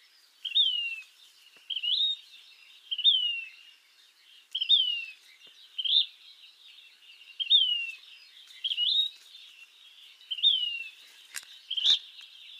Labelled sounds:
Say's Phoebe (Sayornis saya)
- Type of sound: dawn song